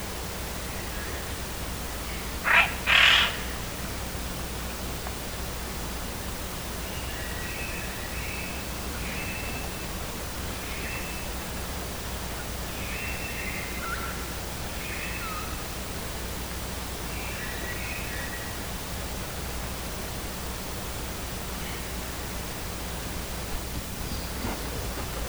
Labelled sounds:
Archbold's Bowerbird (Archboldia papuensis)
- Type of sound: call